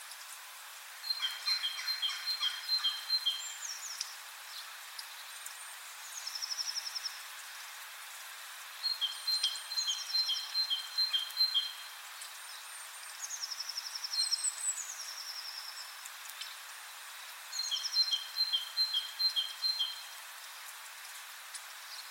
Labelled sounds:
Great Tit (Parus major)
- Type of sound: song